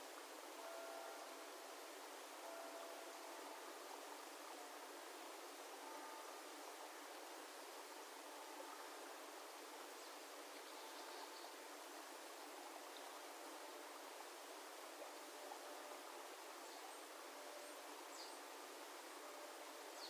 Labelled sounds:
Marsh Tit (Poecile palustris)
- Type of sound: call